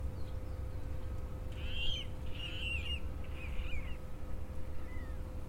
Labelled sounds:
Water Rail (Rallus aquaticus)
- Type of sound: call
- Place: Alt Camp (near El Pla de Santa Maria), Tarragona, Catalunya, Spain
- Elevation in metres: 320
- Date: 2020-09-04 08:30